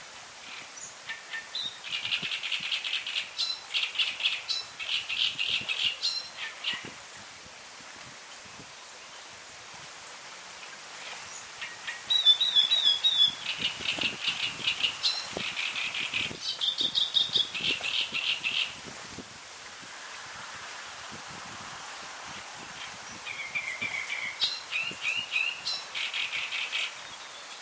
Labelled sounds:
Great Reed Warbler (Acrocephalus arundinaceus)
- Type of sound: song
- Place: Loosdrecht, Wijdemeren, Noord-Holland, Netherlands
- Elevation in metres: 0
- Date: 2012-05-28 20:15